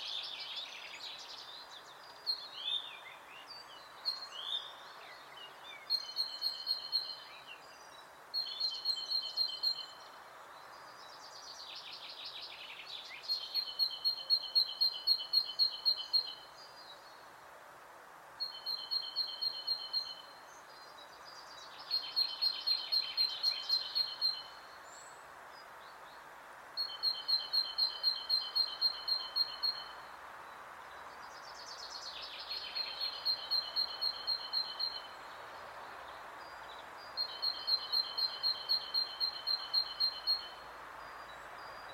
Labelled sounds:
Great Tit (Parus major)